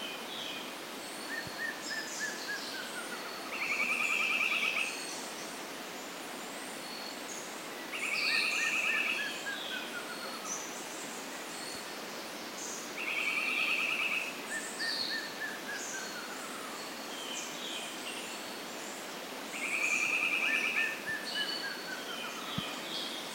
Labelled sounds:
White-crowned Tapaculo (Scytalopus atratus)
- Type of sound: song